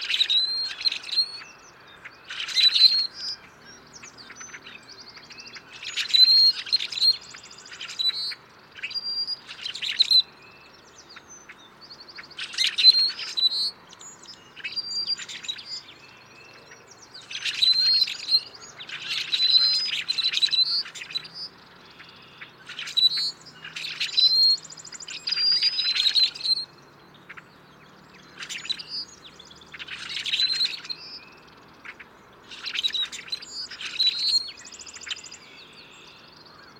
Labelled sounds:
Rusty Blackbird (Euphagus carolinus)
- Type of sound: call